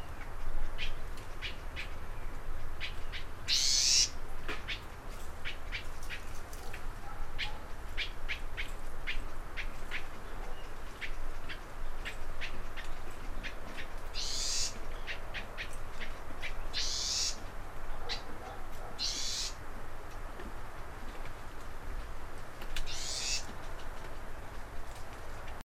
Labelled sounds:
Bewick's Wren (Thryomanes bewickii)
- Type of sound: call